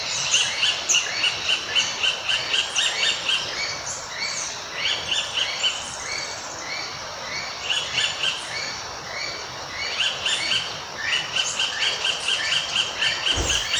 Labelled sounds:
Roadside Hawk (Rupornis magnirostris)
- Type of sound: song
- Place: El Valle de Antón, Coclé Province, Panama
- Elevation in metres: 600
- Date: 2020-09-30 08:02
- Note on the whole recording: Creek noise